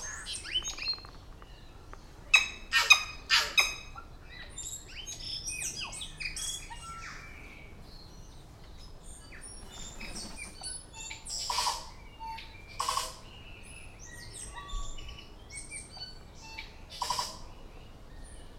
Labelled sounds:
Tui (Prosthemadera novaeseelandiae)
- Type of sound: song